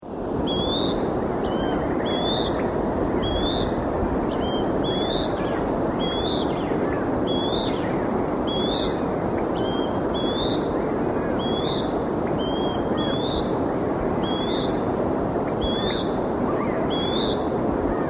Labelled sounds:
Western Wood Pewee (Contopus sordidulus)
- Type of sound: Agitated calls
- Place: Tokoaque, Madidi NP, La Paz, Bolivia
- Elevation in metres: 1800
- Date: 2001-11-09 9:15
- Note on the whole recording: At 1800 m. In a landslide clearing